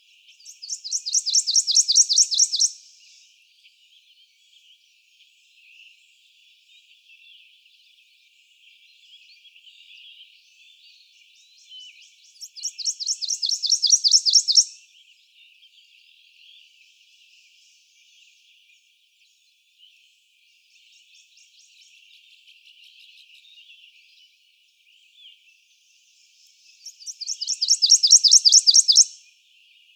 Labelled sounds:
Prothonotary Warbler (Protonotaria citrea)
- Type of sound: song
- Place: Wyalusing State Park, Wisconsin, United States
- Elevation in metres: 204
- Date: 2010-06-07 06:00